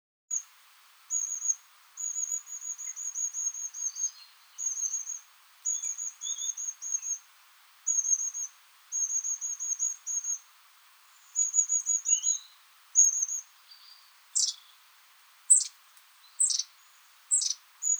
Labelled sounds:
Long-tailed Tit (Aegithalos caudatus)
- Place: Bensafrim (near Odiáxere), Lagos, Faro, Portugal
- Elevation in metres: 30
- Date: 2023-03-19 11:26